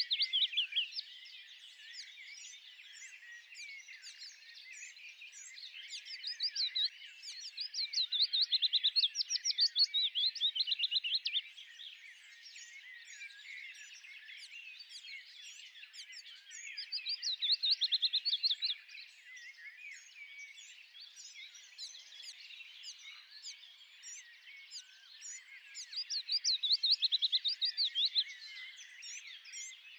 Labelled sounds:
Willow Warbler (Phylloscopus trochilus)
- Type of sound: song